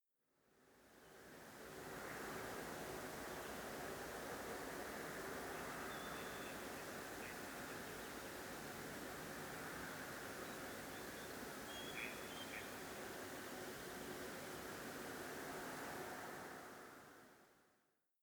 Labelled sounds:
Gadwall (Mareca strepera)
- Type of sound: call, flight call, nocturnal flight call
- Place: Poznań, Poznań, wielkopolskie, Poland
- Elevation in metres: 90
- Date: 2020-05-11 01:10